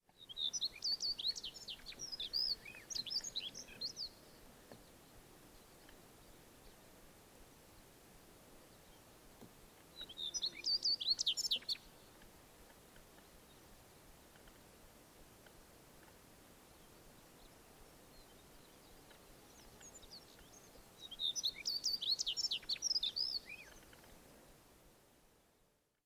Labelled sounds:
Himalayan Rubythroat (Calliope pectoralis)
- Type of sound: song
- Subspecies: ballioni
- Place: Almaty, Karasay District, Almaty Province, Kazakhstan
- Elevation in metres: 2800
- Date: 2017-06-26 12:30
- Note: Male seen singing on steep juniper-covered slope. Different individual from XC378869